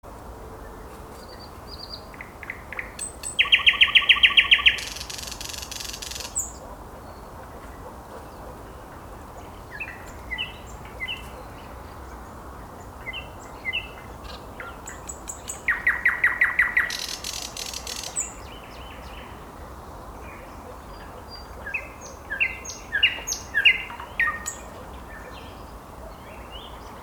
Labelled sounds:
Thrush Nightingale (Luscinia luscinia)
- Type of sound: song
- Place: Viktoriya, gorod Cheboksary, Chuvashia, Russian Federation
- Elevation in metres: 120
- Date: 2018-05-08 20:30